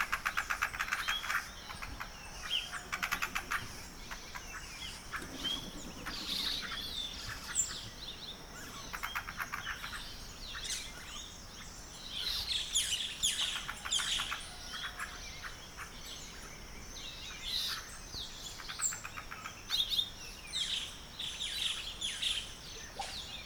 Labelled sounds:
Chestnut-headed Oropendola (Psarocolius wagleri)
- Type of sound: song